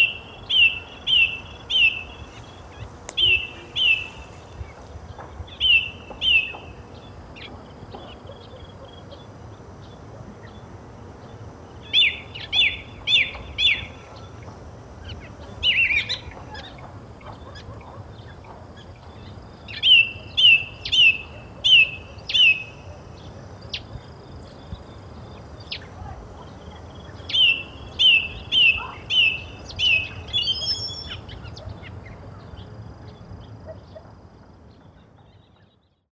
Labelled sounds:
White-collared Blackbird (Turdus albocinctus)
- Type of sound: song